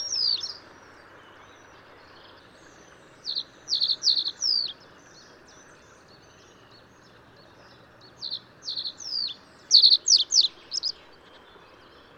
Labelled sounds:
Common Reed Bunting (Emberiza schoeniclus)
- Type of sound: song